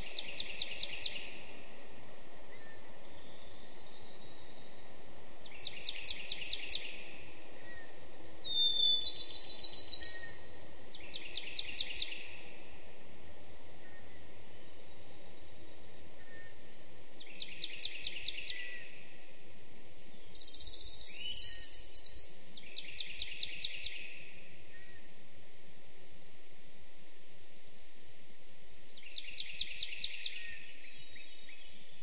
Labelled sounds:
Bachman's Sparrow (Peucaea aestivalis)
- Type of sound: song